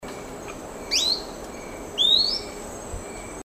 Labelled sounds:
Ochre-cheeked Spinetail (Synallaxis scutata)
- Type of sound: Song
- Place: Mata Fome, Catu, Bahia., Brazil
- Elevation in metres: 100
- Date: 2008-09-15 16:50